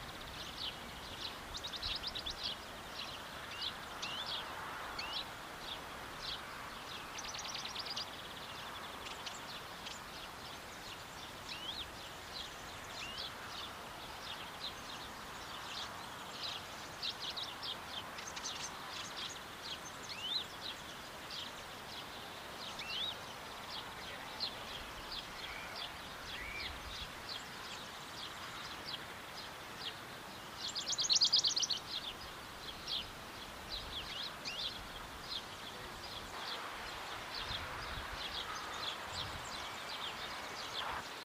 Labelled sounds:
Western Bonelli's Warbler (Phylloscopus bonelli)